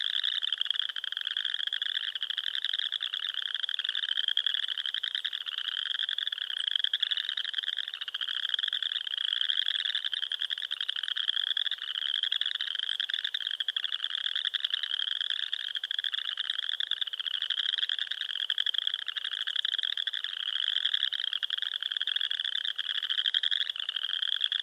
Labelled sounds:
Cajun Chorus Frog (Pseudacris fouquettei)
- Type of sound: advertisement call
- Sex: male
- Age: adult
- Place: Eagle Lake, Colorado County, Texas, United States
- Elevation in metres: 50
- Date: 2014-01-11 18:00